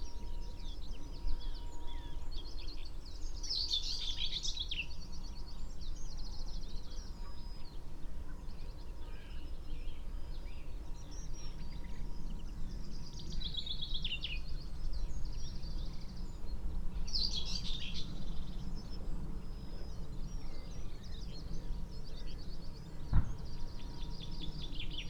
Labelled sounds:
Common Whitethroat (Curruca communis)
- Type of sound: song